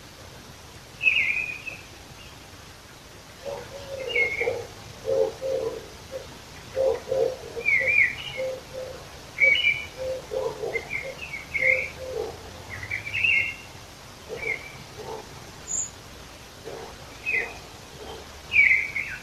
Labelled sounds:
Eurasian Collared Dove (Streptopelia decaocto)